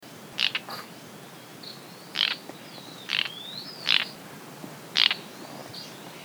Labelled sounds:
Brown Bush Warbler (Locustella luteoventris)
- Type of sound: call
- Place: Longcanggou, Yingjing, Sichuan, China
- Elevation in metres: 2300
- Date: 2013-05-25 11:06
- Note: High elevation scrub in boggy ground in area dominated by bamboo